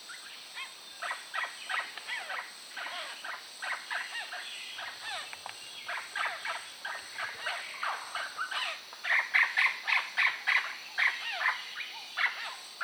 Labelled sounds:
Russet-backed Oropendola (Psarocolius angustifrons)
- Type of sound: call